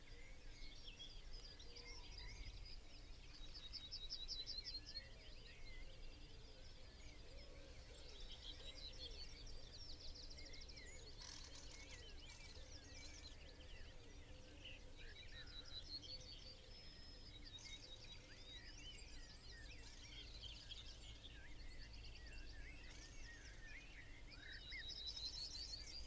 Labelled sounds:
Yellowhammer (Emberiza citrinella)